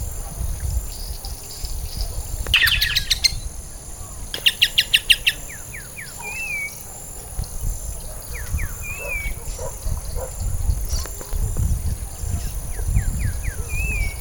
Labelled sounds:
Grey-crested Cacholote (Pseudoseisura unirufa)
- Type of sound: song
- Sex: male
- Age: adult
- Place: Guajará-Mirim, Guajará-Mirim, Rondônia, Brazil
- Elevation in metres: 120
- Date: 2022-05-10 06:30